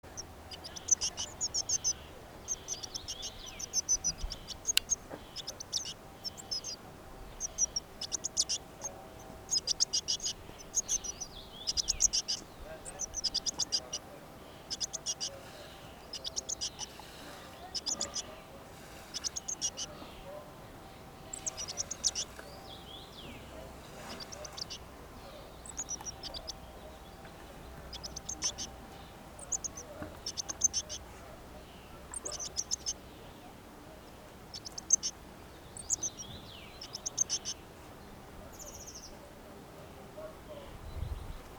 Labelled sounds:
Eurasian Blue Tit (Cyanistes caeruleus)
- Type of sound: call
- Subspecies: orientalis
- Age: juvenile
- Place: Cheboksary, gorod Cheboksary, Республика Чувашская - Чувашия, Russian Federation
- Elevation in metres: 190
- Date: 2018-06-02 09:00